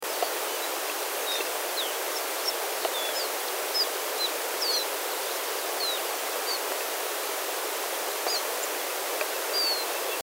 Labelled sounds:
Tawny-bellied Seedeater (Sporophila hypoxantha)
- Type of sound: song
- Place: Campo Grande, Itaiópolis, Santa Catarina, Brazil
- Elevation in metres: 908
- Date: 2009-02-20